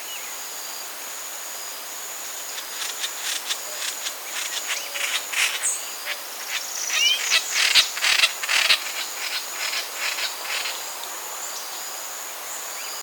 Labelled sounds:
Black-crowned Tityra (Tityra inquisitor)
- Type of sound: call